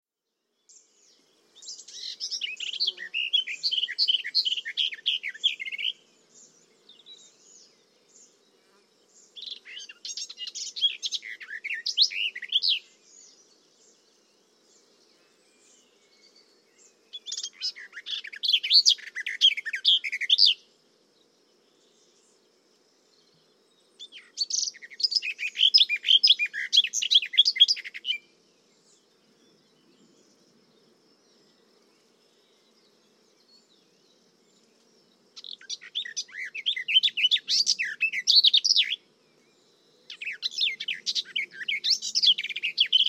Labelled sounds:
Garden Warbler (Sylvia borin)
- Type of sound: song
- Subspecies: borin
- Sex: male
- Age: adult
- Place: Embalse da Fervenza, Brandomil, Zas, Galicia, Spain
- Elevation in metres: 280
- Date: 2023-06-11 11:30